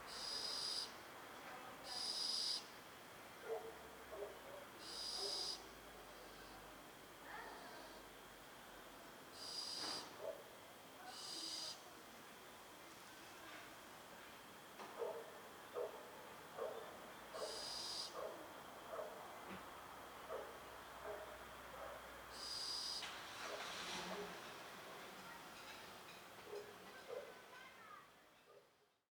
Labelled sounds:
Western Barn Owl (Tyto alba)